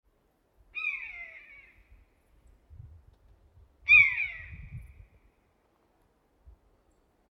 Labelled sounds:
Common Buzzard (Buteo buteo)
- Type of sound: call
- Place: Gmina Sobienie-Jeziory (near Zuzanów), otwocki, mazowieckie, Poland
- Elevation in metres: 110
- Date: 2016-09-27 10:00
- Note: Habitat: mixed, humid forest, the main species are pine and alder